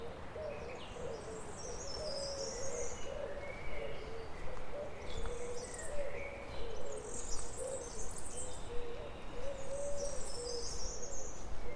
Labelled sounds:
Short-toed Treecreeper (Certhia brachydactyla)
- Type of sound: call, song
- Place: Baix Camp (near Cambrils), Tarragona, Catalunya, Spain
- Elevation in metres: 0
- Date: 2020-06-08 09:00